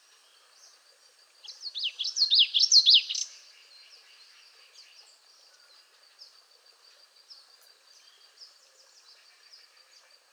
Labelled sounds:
Common Yellowthroat (Geothlypis trichas)
- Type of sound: song